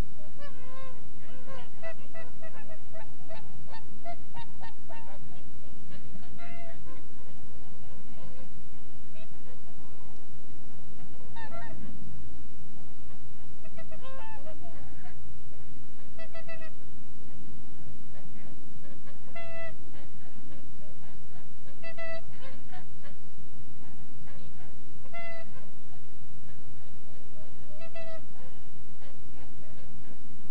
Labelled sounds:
Whooper Swan (Cygnus cygnus)
- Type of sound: nocturnal flight call